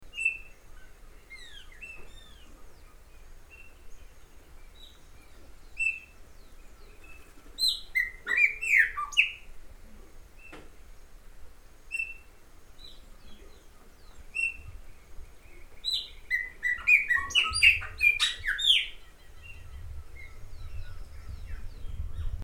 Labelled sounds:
Chopi Blackbird (Gnorimopsar chopi)
- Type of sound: song
- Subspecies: chopi
- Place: Forestal Belga (Cruce Caballero), San Pedro, Misiones, Argentina
- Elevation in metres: 420
- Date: 2019-10-20 10:00
- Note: BLL536-09 "AVES ARGENTINAS/AOP Inventario Fauna"